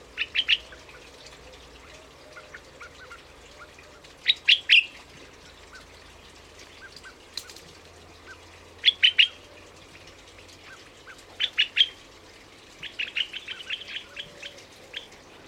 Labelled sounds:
Common Bulbul (Pycnonotus barbatus)
- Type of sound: call
- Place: ميسور, Province de Boulemane, Fès-Meknès, Morocco
- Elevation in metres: 850
- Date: 2019-01-04 09:00